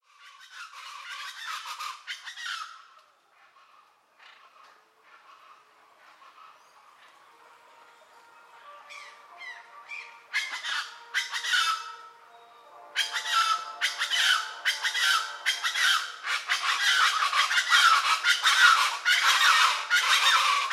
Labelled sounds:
Plain Chachalaca (Ortalis vetula)
- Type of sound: song
- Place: Xalapa Enríquez, Xalapa, Veracruz, Mexico
- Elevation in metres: 1400
- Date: 2016-06-17 07:00
- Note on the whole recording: Code: PTO7UC2821Ortalis_vetula